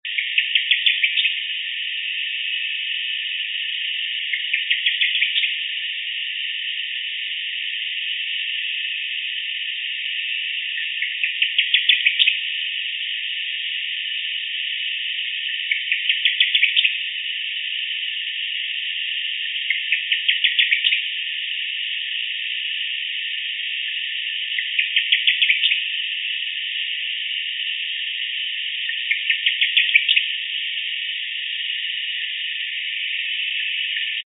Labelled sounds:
Buff-collared Nightjar (Antrostomus ridgwayi)
- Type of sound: song
- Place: Morazán, El Salvador
- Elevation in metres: 800
- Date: 2018-03-27 23:00
- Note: Amplified recording to -3 db